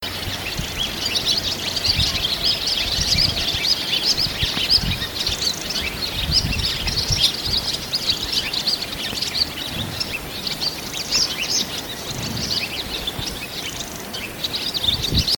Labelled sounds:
Barn Swallow (Hirundo rustica)
- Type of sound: song
- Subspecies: rustica
- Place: Kuligow, Mazowieckie region, Poland
- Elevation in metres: 60
- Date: 2009-07-17